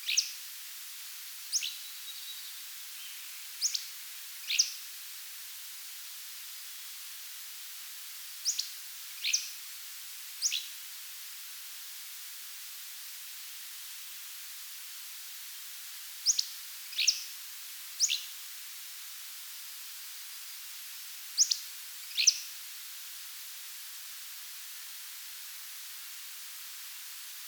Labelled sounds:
Hammond's Flycatcher (Empidonax hammondii)
- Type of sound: song